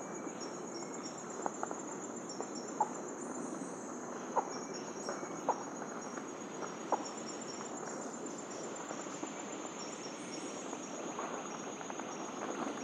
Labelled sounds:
Chestnut-breasted Malkoha (Phaenicophaeus curvirostris)